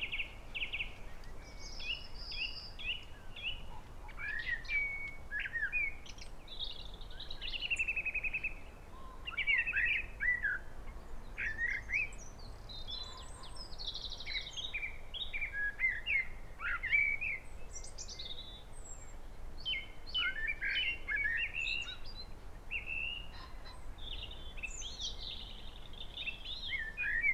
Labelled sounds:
Common Blackbird (Turdus merula)
- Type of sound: song